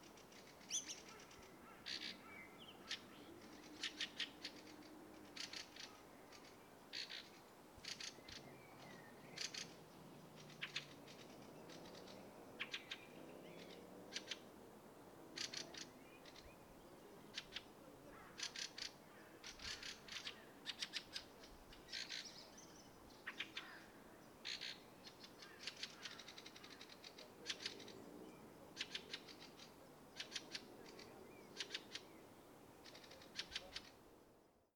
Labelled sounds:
Fieldfare (Turdus pilaris)
- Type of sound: song